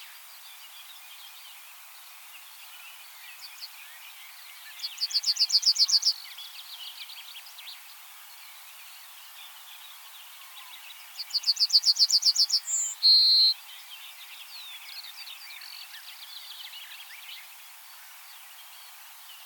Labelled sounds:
Yellowhammer (Emberiza citrinella)